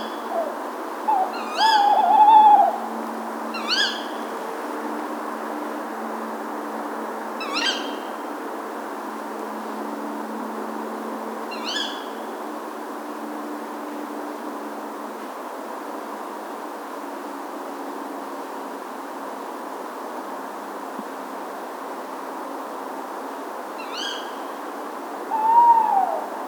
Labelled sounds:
Tawny Owl (Strix aluco)